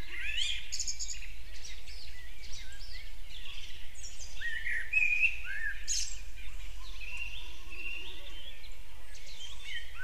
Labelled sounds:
Common Blackbird (Turdus merula)
- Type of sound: song